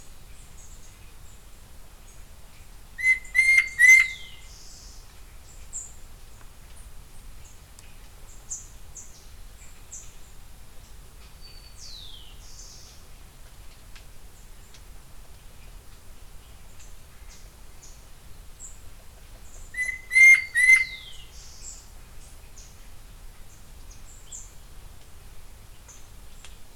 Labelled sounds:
Yellow-breasted Antpitta (Grallaria flavotincta)
- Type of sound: song